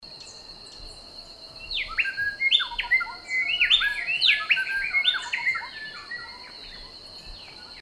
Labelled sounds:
Whiskered Wren (Pheugopedius mystacalis)
- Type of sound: song
- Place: Finca Agroturistica Dulima, LLanitos, Ibague, Tolima, Colombia
- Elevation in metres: 1700
- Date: 2022-02-02 08:12